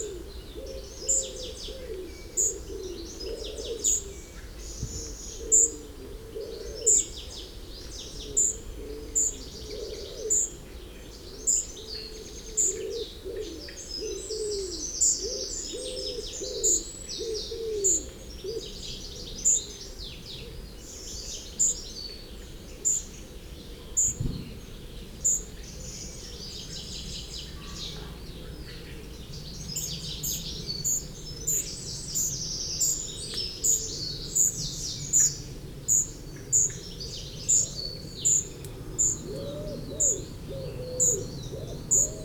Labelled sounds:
Spotted Flycatcher (Muscicapa striata)